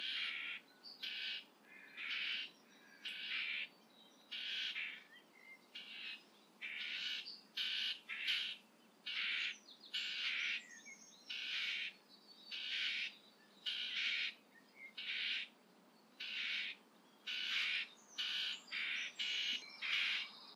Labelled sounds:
Common Whitethroat (Curruca communis)
- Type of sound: call
- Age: adult
- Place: Oder-Spree (near Storkow (Mark)), Brandenburg, Germany
- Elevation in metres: 40
- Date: 2020-06-18 06:04